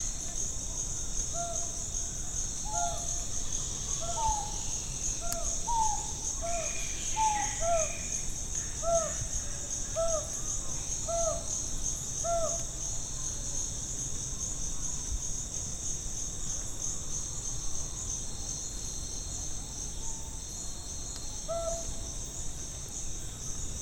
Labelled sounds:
Pemba Scops Owl (Otus pembaensis)
- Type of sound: call
- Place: Pemba North, Ngezi Forest edge., Tanzania
- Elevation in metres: 40
- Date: 2019-09-01 19:30